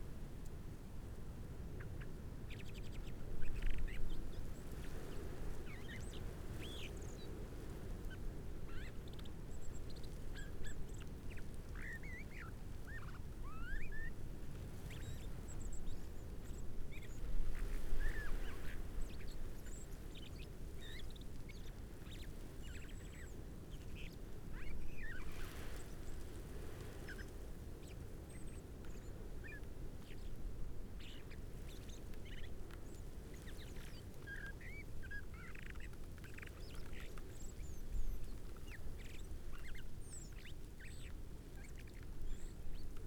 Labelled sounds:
Common Blackbird (Turdus merula)